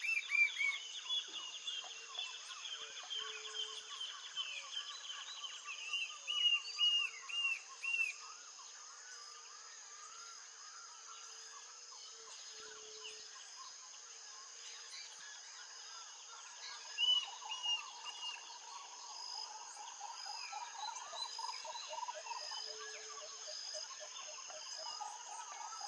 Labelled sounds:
Narrow-billed Woodcreeper (Lepidocolaptes angustirostris)